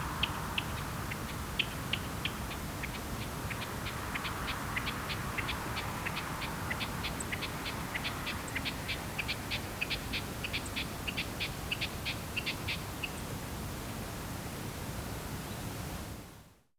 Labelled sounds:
Red-legged Partridge (Alectoris rufa)